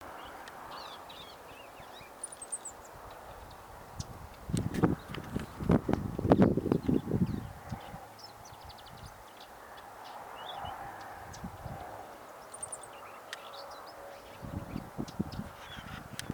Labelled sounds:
Palestine Sunbird (Cinnyris osea)
- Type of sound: song
- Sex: male
- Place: Tanomah, Tanomah, Aseer Province, Saudi Arabia
- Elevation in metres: 2200
- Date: 2020-07-10 08:30